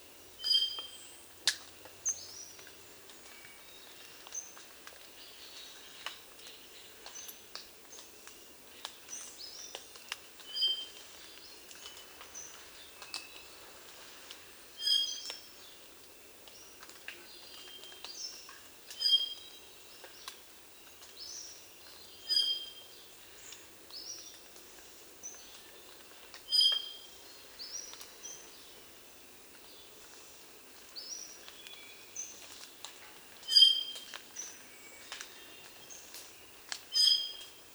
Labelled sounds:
Brown-backed Solitaire (Myadestes occidentalis)
- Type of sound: call